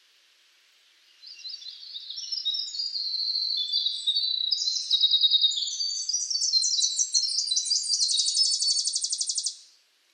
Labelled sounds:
Winter Wren (Troglodytes hiemalis)
- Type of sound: song